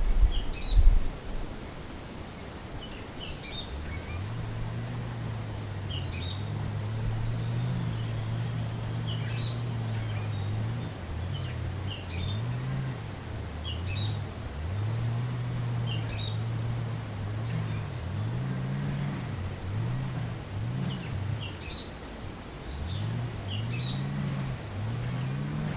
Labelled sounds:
Sooty-fronted Spinetail (Synallaxis frontalis)
- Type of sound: song